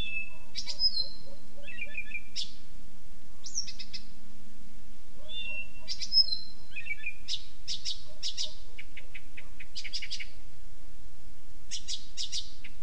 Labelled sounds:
Blyth's Reed Warbler (Acrocephalus dumetorum)
- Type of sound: song